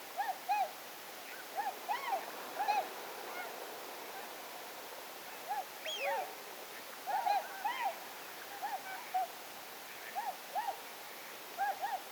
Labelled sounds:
Tundra Swan (Cygnus columbianus)
- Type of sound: nocturnal flight call